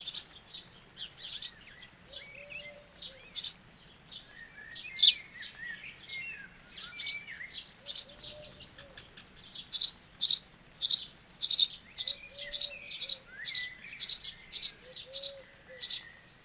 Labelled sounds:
Eurasian Tree Sparrow (Passer montanus)
- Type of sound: call, flight call
- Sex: female, male
- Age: juvenile
- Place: Ryedale District (near Helperthorpe), North Yorkshire, England, United Kingdom
- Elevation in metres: 80
- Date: 2014-06-04 06:19
- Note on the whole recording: Tree sparrow call soundscape ... not filtered ... pair of lavalier mics phantom powered on a walking pole out of a window ... close to tree sparrow nest ... raining